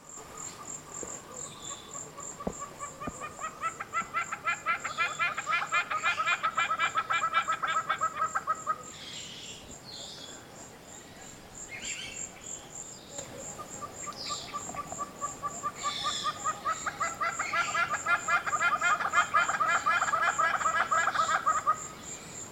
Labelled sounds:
Western Red-billed Hornbill (Tockus kempi)
- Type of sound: song
- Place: Kataba1 (near Kabadio), Bignona, Ziguinchor Region, Senegal
- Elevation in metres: 0
- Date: 2023-12-13 12:00
- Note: Displaying in pair from the top of a tree.+6dB